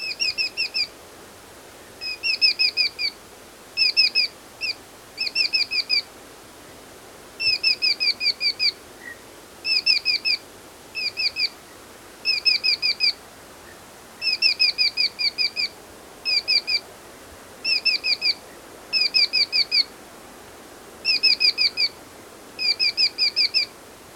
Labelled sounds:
Paramillo Tapaculo (Scytalopus canus)
- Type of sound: call